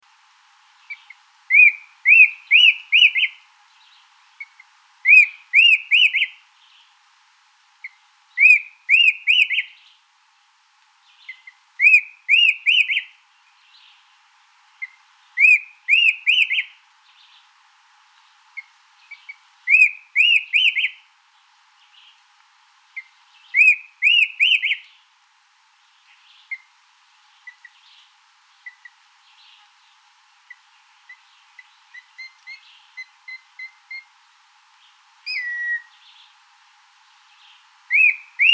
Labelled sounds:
Rufous-tailed Attila (Attila phoenicurus)
- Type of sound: song
- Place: Pró Mata PUCRS, São Francisco de Paula, Brazil
- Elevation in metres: 900
- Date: 2014-11-19 16:00